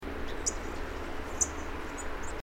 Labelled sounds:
Orange-crowned Warbler (Leiothlypis celata)
- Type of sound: flight call
- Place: Swan Lake, Victoria, Vancouver Island, BC, Canada
- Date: 2012-08-29 07:16